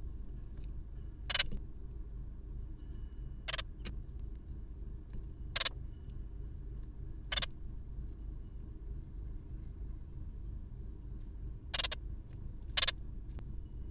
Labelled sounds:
Streak-backed Oriole (Icterus pustulatus)
- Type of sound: call